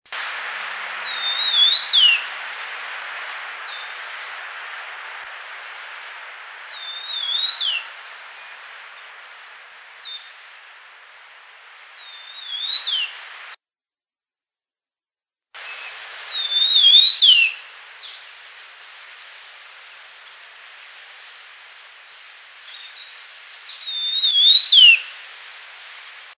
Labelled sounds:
Sunda Bush Warbler (Horornis vulcanius)
- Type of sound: song
- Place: Mount Kinabalu, Jalan Kinabalu, Sabah, Malaysia
- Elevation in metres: 1800
- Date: 2000-08-29 00:00